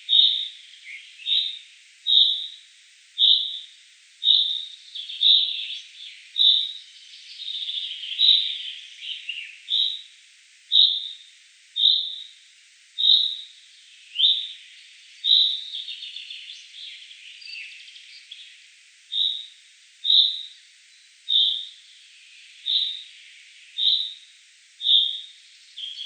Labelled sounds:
Common Chaffinch (Fringilla coelebs)